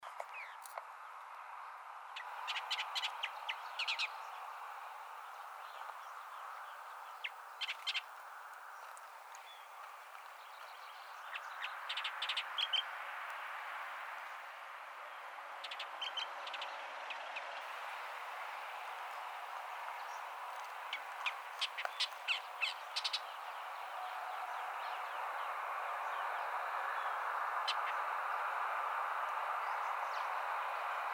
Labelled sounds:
Brown-backed Mockingbird (Mimus dorsalis)
- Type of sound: song
- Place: Arque, Cochabamba Department, Bolivia
- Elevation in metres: 3300
- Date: 2009-09-23 08:30